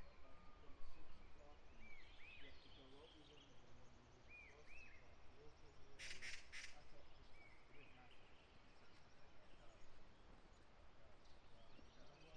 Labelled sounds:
Black-rumped Magpie (Pica bottanensis)
- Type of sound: call